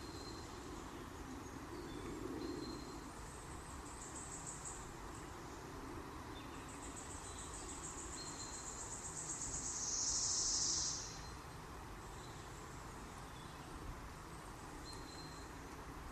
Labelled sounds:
Wood Warbler (Phylloscopus sibilatrix)